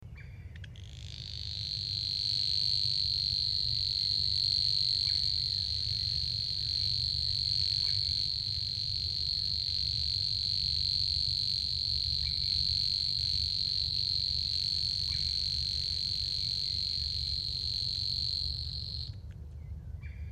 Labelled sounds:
Savi's Warbler (Locustella luscinioides)
- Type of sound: song
- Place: Voksa, Sande, Møre og Romsdal, Norway
- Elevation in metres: 5
- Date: 2015-06-20 01:30